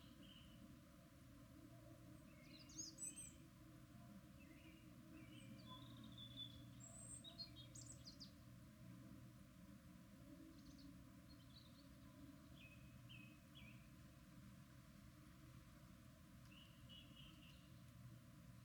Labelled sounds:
Song Thrush (Turdus philomelos)